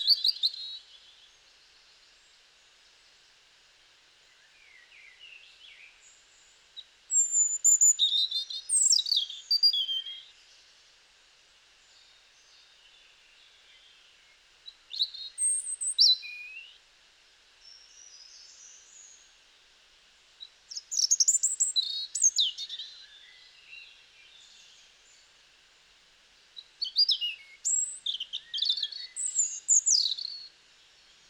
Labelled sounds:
European Robin (Erithacus rubecula)
- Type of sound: song